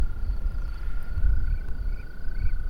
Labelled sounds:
Blue-cheeked Bee-eater (Merops persicus)
- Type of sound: flight call
- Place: Errachidia Province, Drâa-Tafilalet, Morocco
- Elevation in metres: 700
- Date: 2019-03-20 16:00